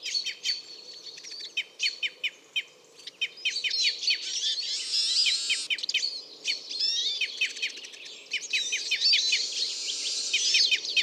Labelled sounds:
Red Crossbill (Loxia curvirostra)